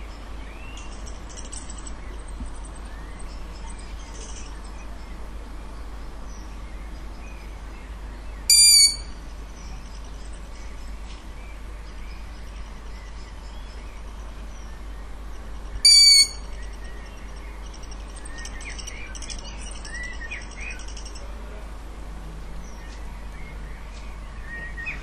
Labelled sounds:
Long-eared Owl (Asio otus)
- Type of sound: begging call